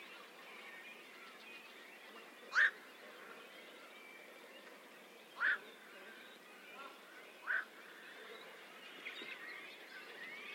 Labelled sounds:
Black-crowned Night Heron (Nycticorax nycticorax)
- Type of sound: flight call